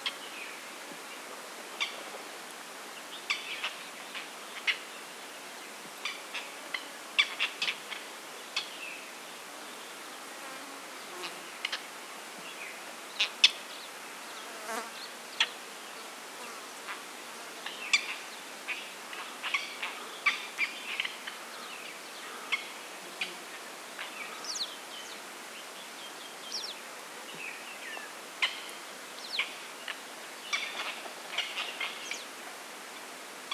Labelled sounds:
White-tailed Tropicbird (Phaethon lepturus)
- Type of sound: flight call